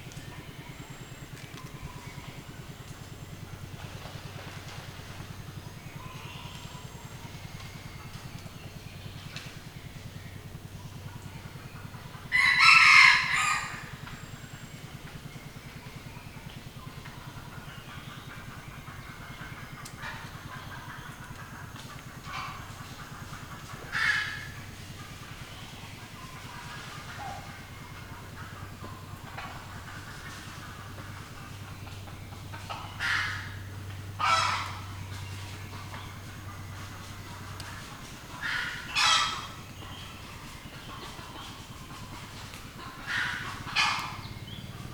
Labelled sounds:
Red Junglefowl (Gallus gallus)
- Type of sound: alarm call